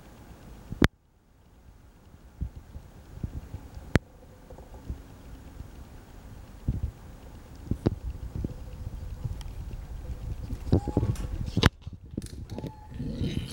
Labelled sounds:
Little Owl (Athene noctua)